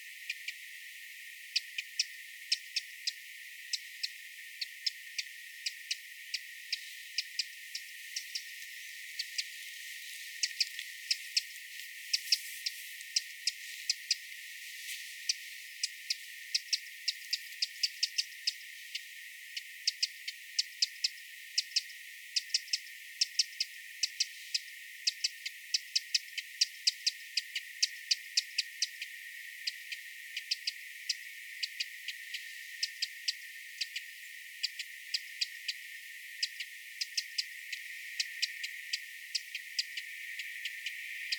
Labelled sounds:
Eurasian Wren (Troglodytes troglodytes)
- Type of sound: alarm call